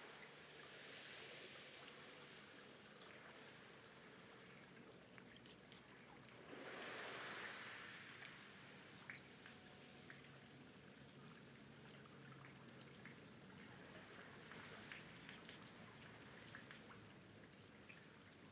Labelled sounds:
Black Guillemot (Cepphus grylle)